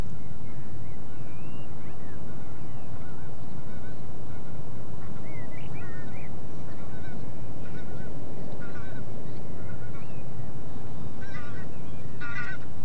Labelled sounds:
Greylag Goose (Anser anser)
- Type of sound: call
- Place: Tacumshane, Wexford, County Wexford, Ireland
- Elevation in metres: 0
- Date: 2022-03-16 07:00